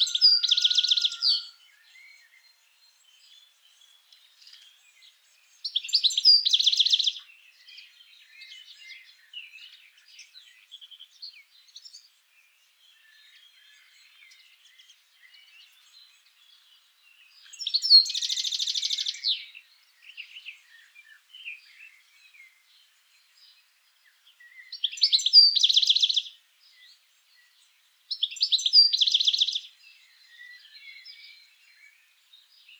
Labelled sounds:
European Goldfinch (Carduelis carduelis)
- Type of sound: song